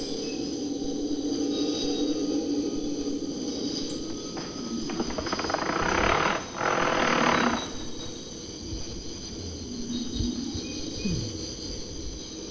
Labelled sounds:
Blue-throated Piping Guan (Pipile cumanensis)
- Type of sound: flight display
- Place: Cocha Cashu Biological Station, Manu National Park, Peru
- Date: 2001-10-02
- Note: Habitat: Evergreen lowland forest, Flood plain forest. Ref: CC12A336